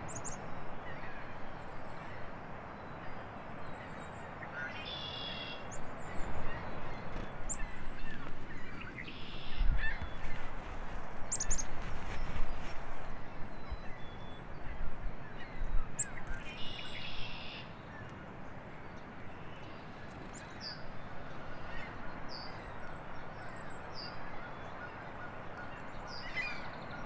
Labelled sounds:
Golden-crowned Kinglet (Regulus satrapa)